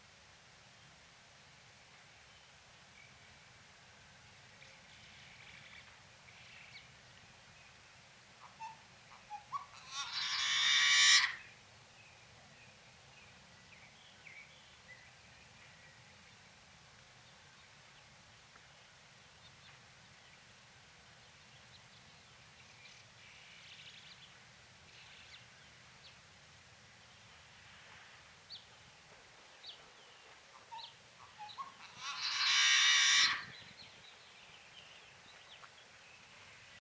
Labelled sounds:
Yellow-headed Blackbird (Xanthocephalus xanthocephalus)
- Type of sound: song